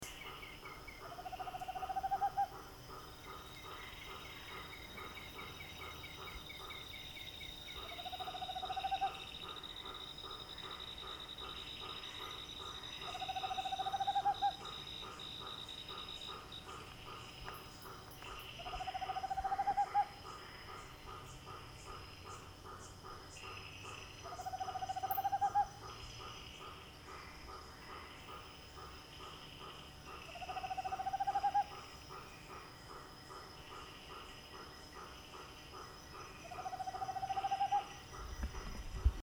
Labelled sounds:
Tropical Screech Owl (Megascops choliba)
- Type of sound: song
- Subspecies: choliba
- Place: São José dos Pinhais, São José dos Pinhais, Paraná, Brazil
- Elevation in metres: 900
- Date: 2021-01-09 19:30